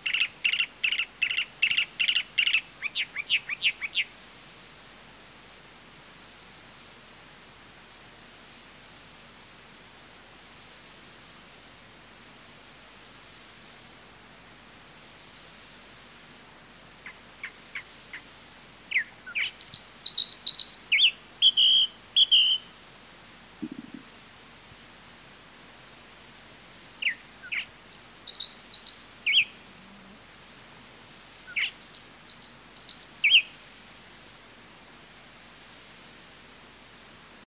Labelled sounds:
Patagonian Mockingbird (Mimus patagonicus)
- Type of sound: song